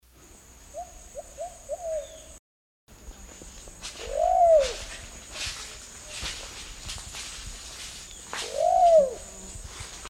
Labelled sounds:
Ruddy Pigeon (Patagioenas subvinacea)
- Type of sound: call, song
- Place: Rio Cuieiras, Amazonas, Brazil
- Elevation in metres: 50
- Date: 2002-10-06
- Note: Terra firme forest. One natural song and calls after playback